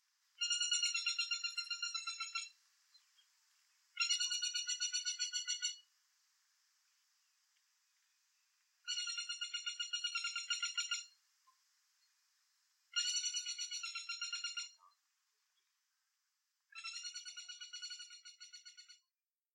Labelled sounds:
Greater Flameback (Chrysocolaptes guttacristatus)
- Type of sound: call
- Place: Tmat Boey, Preah Vihear Province, Cambodia
- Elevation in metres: 70
- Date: 2015-03-04 15:00